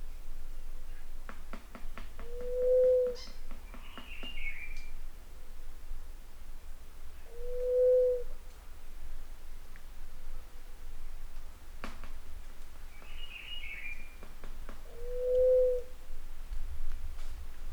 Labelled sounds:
Grey-fronted Dove (Leptotila rufaxilla)
- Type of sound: song